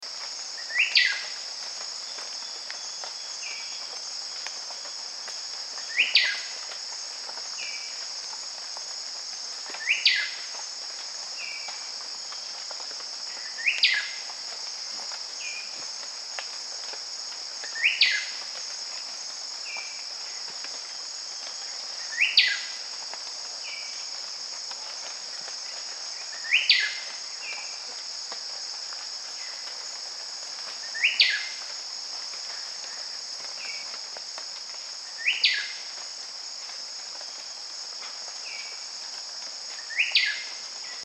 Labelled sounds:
Black-sided Robin (Poecilodryas hypoleuca)
- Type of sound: call
- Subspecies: hypoleuca
- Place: North Salawati, Raja Ampat, West Papua, Indonesia
- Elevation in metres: 60
- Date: 2013-08-02 08:12